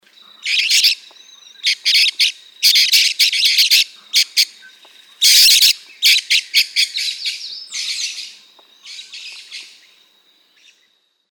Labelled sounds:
Maroon-bellied Parakeet (Pyrrhura frontalis)
- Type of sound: flight call
- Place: Intervales State Park. Carmo road, Brazil
- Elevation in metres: 800
- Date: 2003-10-08 06:59
- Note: Humid forest. Fly over by 5-6 birds